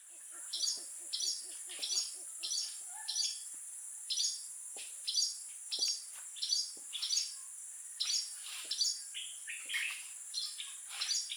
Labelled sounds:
African Blue Flycatcher (Elminia longicauda)
- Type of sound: call
- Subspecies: longicauda
- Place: Réserve Naturelle Communautaire de Dindefelo, Kédougou, Senegal
- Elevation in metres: 240
- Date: 2018-02-24 18:45
- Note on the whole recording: Two birds in a mango tree plantation, one calling insistently